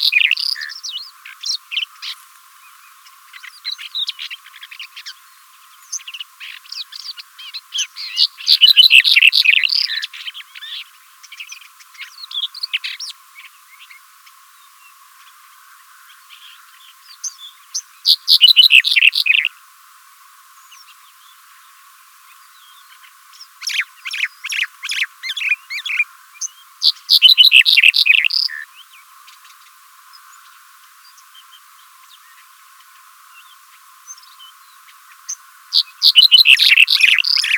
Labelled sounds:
Red-headed Bunting (Emberiza bruniceps)
- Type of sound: song